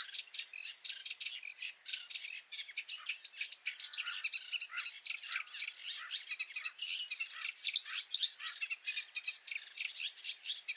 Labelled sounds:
Common Reed Bunting (Emberiza schoeniclus)
- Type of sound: song